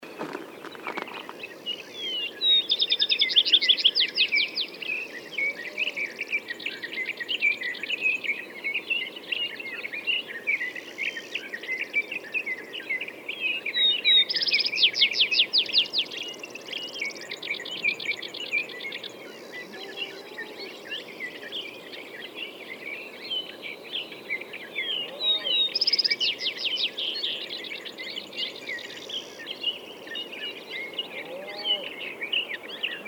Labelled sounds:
Vesper Sparrow (Pooecetes gramineus)
- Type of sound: song
- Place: FR74, Elko County, Nevada, United States
- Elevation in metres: 1900
- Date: 2019-06-11 05:05